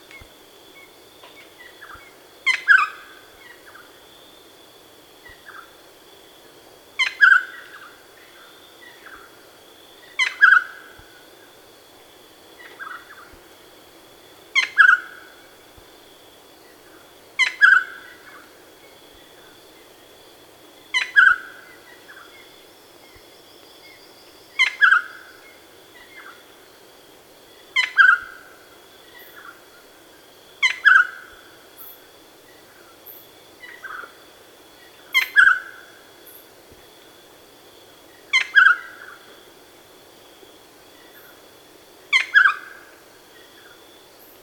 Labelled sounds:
Noisy Friarbird (Philemon corniculatus)
- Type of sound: call